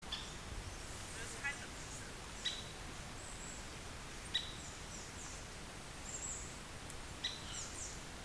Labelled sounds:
White-backed Woodpecker (Dendrocopos leucotos)
- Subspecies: insularis
- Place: Dasyeushan Forest Reserve, Taiwan
- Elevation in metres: 2200
- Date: 2012-01-02 11:03